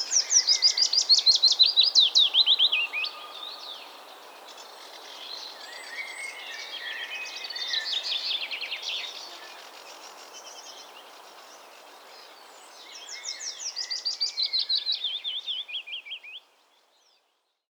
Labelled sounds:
Willow Warbler (Phylloscopus trochilus)
- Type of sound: song